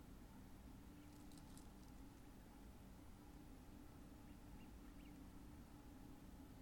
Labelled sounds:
Eurasian Wigeon (Mareca penelope)
- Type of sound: nocturnal flight call
- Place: Great Britain (near Nafferton), East Riding of Yorkshire, England, United Kingdom
- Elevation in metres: 10
- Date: 2020-04-04 21:04